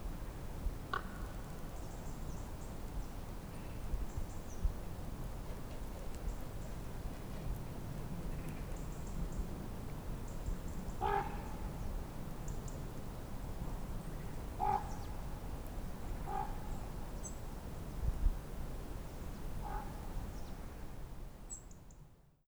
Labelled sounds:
Northern Raven (Corvus corax)